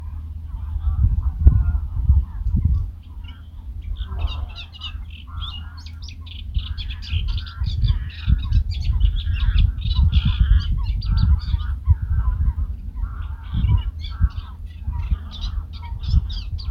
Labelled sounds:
Moustached Warbler (Acrocephalus melanopogon)
- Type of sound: song
- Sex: male
- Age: adult
- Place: Lađanska, Grad Našice, Osijek-Baranja County, Croatia
- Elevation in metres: 90
- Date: 2023-03-14 14:30
- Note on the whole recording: normalized; some wind disturbance, most likely a bird still on migration, foraging in reedbeds while singing spontanueosly the whole time